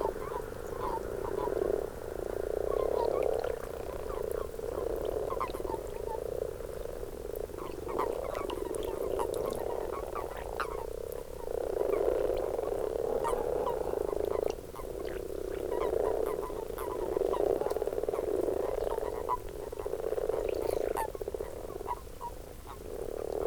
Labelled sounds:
Common Frog (Rana temporaria)
- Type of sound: advertisement call